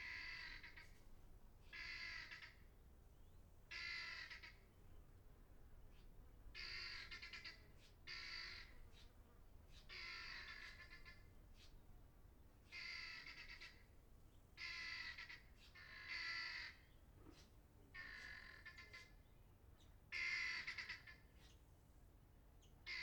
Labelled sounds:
Helmeted Guineafowl (Numida meleagris)
- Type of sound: alarm call